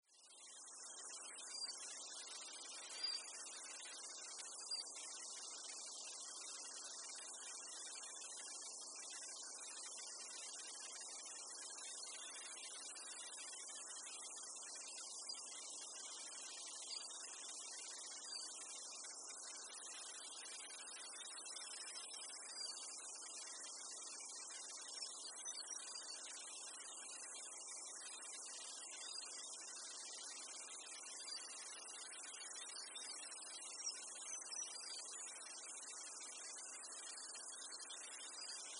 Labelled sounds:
Collared Flycatcher (Ficedula albicollis)
- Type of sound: song
- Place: Žytkavicki rajon, Homieĺskaja voblasć, Belarus
- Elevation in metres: 130
- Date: 2018-05-01 10:00
- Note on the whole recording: fader, highpassfilter